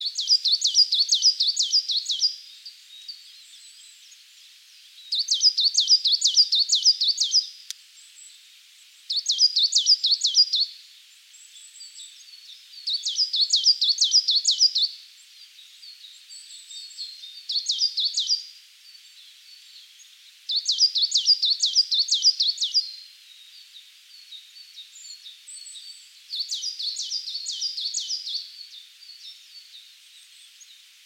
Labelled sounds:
Coal Tit (Periparus ater)
- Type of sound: song
- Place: Hochtaunuskreis (near Königstein im Taunus), Darmstadt, Hessen, Germany
- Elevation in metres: 600
- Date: 2019-01-20 10:30